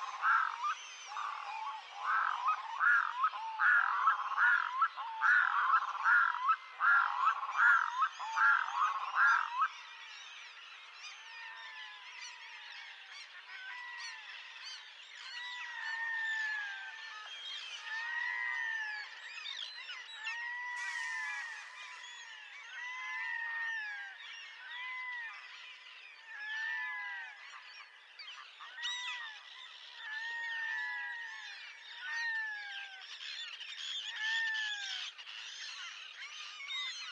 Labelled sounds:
Red-throated Loon (Gavia stellata)